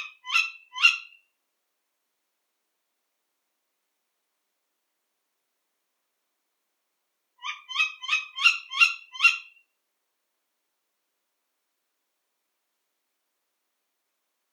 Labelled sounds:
Tawny Owl (Strix aluco)
- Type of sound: call